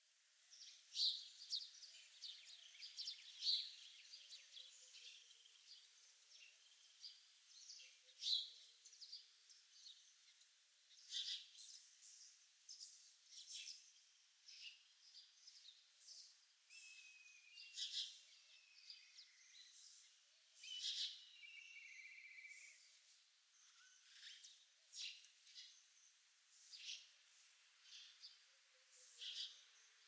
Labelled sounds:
House Sparrow (Passer domesticus)
- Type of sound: call
- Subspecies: indicus
- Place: Almadies, Ngor, Dakar, Senegal
- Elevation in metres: 10
- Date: 2015-07-24 07:30